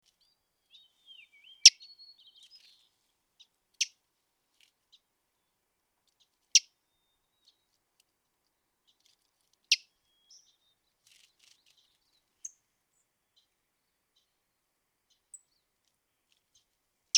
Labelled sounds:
Slate-colored Fox Sparrow (Passerella schistacea)
- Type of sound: call
- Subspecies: altivagans
- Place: Wilcox Creek Campground, Jasper National Park, Alberta, Canada
- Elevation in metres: 2100
- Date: 2014-07-15 06:00
- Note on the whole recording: various calls (mostly 'chip' calls) from the same bird as in XC187650, in response to pishing